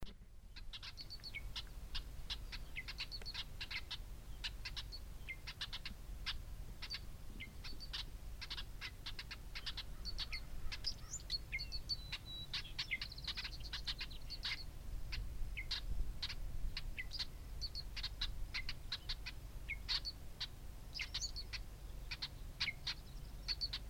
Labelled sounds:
Brewer's Blackbird (Euphagus cyanocephalus)
- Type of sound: call
- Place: Kevin Rim, Toole County, Montana, United States
- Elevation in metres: 1200
- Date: 2015-07-06 07:10